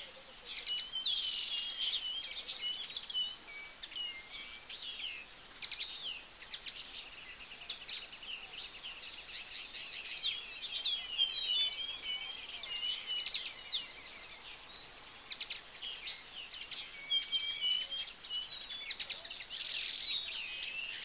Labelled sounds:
Common Linnet (Linaria cannabina)